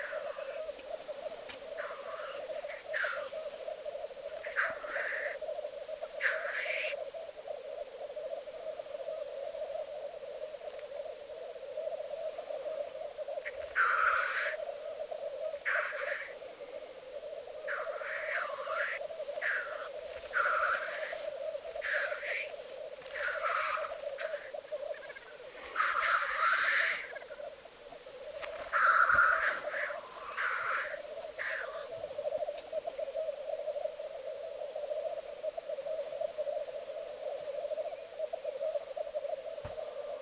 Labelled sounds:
Black Grouse (Lyrurus tetrix)
- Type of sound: lekking